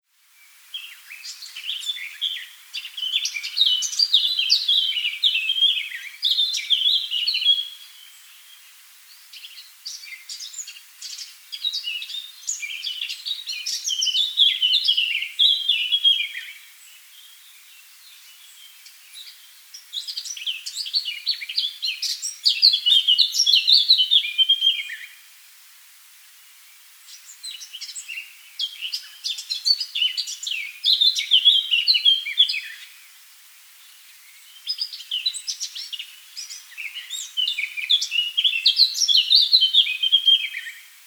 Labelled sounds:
Eurasian Blackcap (Sylvia atricapilla)
- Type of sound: song
- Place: Walheim, Baden-Württemberg, Germany
- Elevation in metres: 180
- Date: 2014-07-03
- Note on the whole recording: (Variations of) Walheimer Motif at 4:27, 5:51, and 6:42. I've heard this Blackcap sing the WM several times in a row - but not so today. Dawn in village. Eurasian Blackcap (Sylvia atricapilla) local song tradition near Walheim, Baden-Württemberg